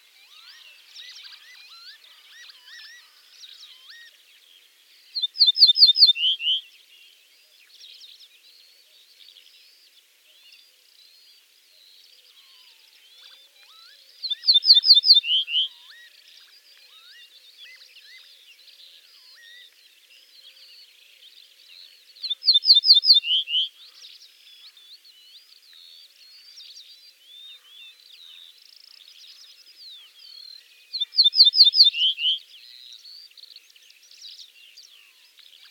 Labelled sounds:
Ortolan Bunting (Emberiza hortulana)
- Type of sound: song